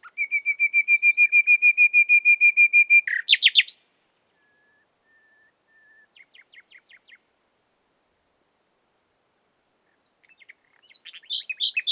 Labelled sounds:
Common Nightingale (Luscinia megarhynchos)
- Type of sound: song